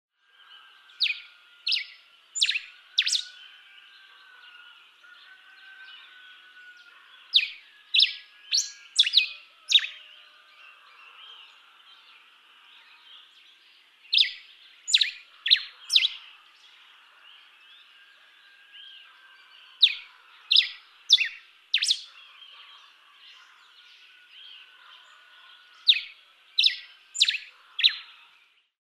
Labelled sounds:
Diuca Finch (Diuca diuca)
- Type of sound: song
- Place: Vilches area, VII Región, Chile
- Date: 2018-12-01 05:30